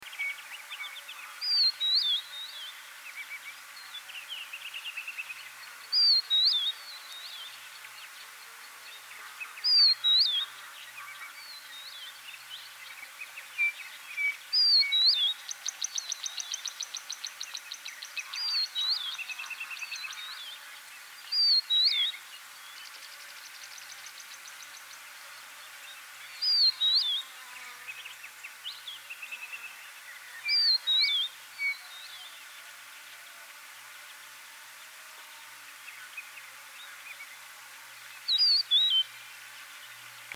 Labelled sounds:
Rufous-naped Lark (Mirafra africana)
- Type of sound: song
- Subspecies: transvaalensis
- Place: Faan Meintjes Nature Reserve (near Klerksdorp), Southern DC, North West, South Africa
- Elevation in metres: 1400
- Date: 2019-10-28 06:31